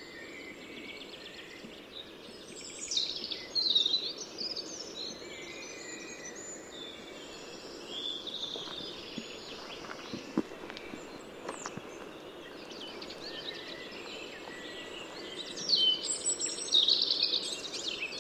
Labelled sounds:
European Robin (Erithacus rubecula)
- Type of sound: song